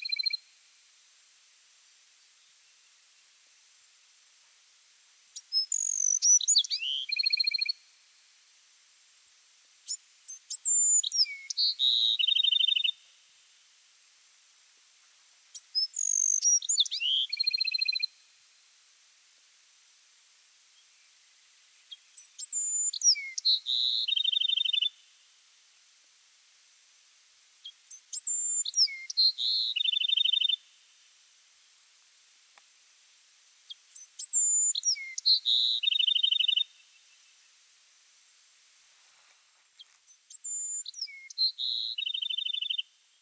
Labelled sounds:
Bewick's Wren (Thryomanes bewickii)
- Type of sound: song